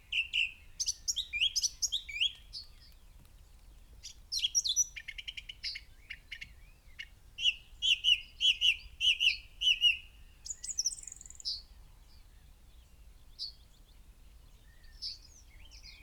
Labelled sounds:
Song Thrush (Turdus philomelos)
- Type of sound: song